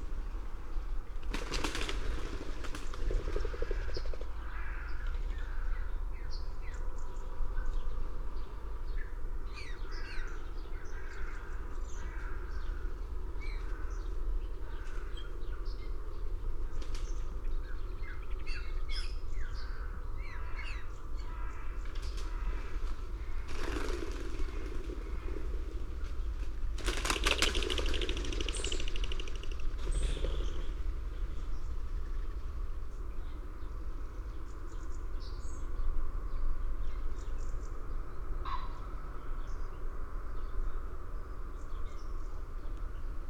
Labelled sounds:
Common Pheasant (Phasianus colchicus)